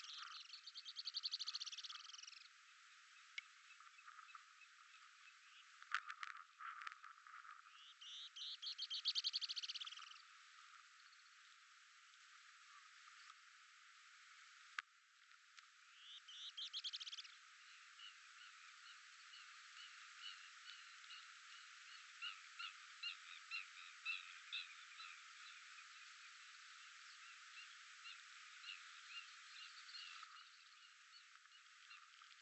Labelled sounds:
Many-striped Canastero (Asthenes flammulata)
- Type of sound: song